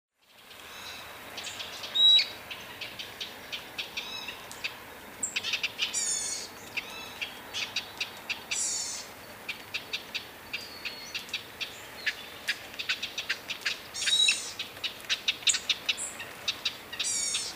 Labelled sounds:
Northern Beardless Tyrannulet (Camptostoma imberbe)
- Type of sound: call
- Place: Santa Ana National Wildlife Refuge, Texas, United States
- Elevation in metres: 30
- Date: 2017-12-17 16:24